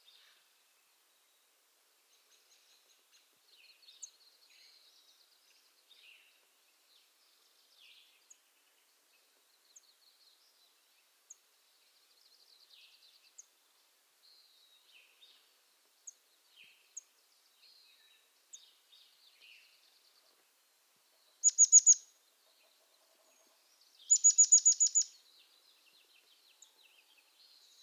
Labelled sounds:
Bridled Titmouse (Baeolophus wollweberi)